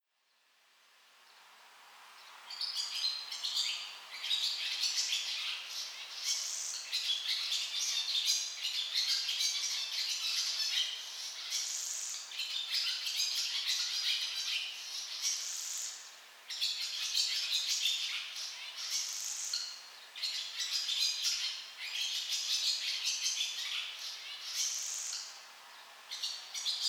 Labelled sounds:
Barn Swallow (Hirundo rustica)
- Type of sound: song
- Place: Nereto, TE, Italy
- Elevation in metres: 80
- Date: 2017-05-24 15:30
- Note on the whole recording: Perched on a wire under a porch